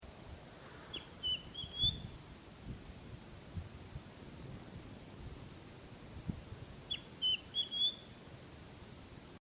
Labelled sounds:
Southern Scrub Robin (Drymodes brunneopygia)
- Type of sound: song
- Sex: male
- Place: Paynes Find, Western Australia, Australia
- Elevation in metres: 400
- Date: 2013-11-08 06:18